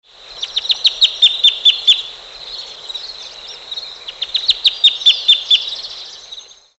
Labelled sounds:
Chaco Earthcreeper (Tarphonomus certhioides)
- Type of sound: song
- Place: Puan, Buenos Aires, Argentina
- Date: 1999-12-12